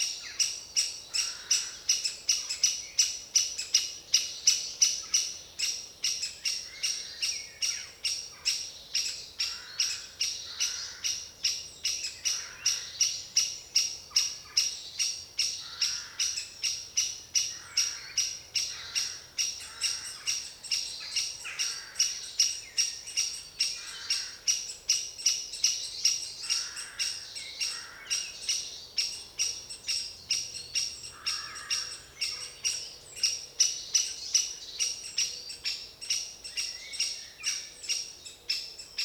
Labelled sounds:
Great Spotted Woodpecker (Dendrocopos major)